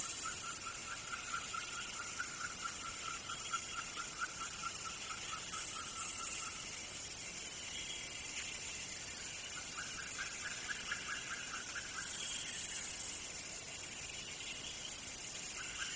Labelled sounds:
Greater Racket-tailed Drongo (Dicrurus paradiseus)
- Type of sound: call
- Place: Panti Bird Sanctuary, Johor, Malaysia
- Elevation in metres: 30
- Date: 2015-04-20 10:30